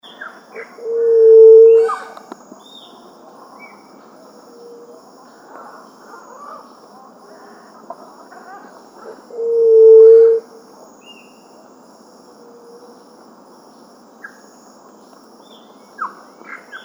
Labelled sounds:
White-tipped Dove (Leptotila verreauxi)
- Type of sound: canto
- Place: Área 8 - Consultoria Terracal, Guadalupe-PI, Piauí, Brazil
- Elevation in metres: 140
- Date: 2015-03-21 05:55
- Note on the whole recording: habitat:Cerrado/Caatinga; recorder:Sony PCM-M10; microphone:Não; volume setting:8.; weather:Nublado